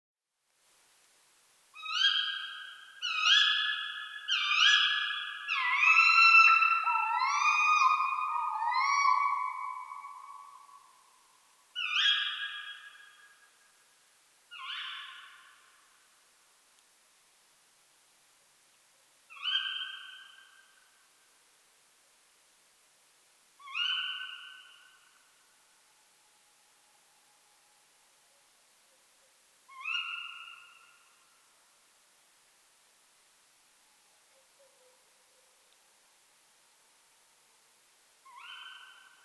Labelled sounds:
Tawny Owl (Strix aluco)
- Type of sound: call
- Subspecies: aluco
- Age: adult
- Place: Gmina Kampinos (near Kampinos), warszawski zachodni, mazowieckie, Poland
- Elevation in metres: 90
- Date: 2021-03-06 5:00